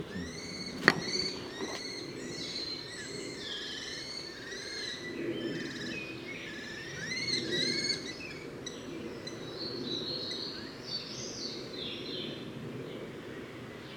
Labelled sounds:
Common Kestrel (Falco tinnunculus)
- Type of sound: begging call, call
- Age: juvenile
- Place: Les Molières, Essonne, Île-de-France, France
- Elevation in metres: 170
- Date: 2018-06-05 17:30
- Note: 2 juveniles (?)